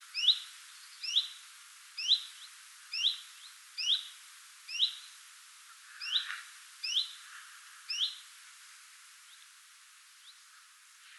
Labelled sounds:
Common Chiffchaff (Phylloscopus collybita)
- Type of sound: call
- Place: Augsburg, Siebentischwald, Nördl. Schiessplatzheide, Germany
- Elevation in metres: 500
- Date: 2014-08-28 09:00
- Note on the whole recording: in mixed forest with bushes - this is at a little heath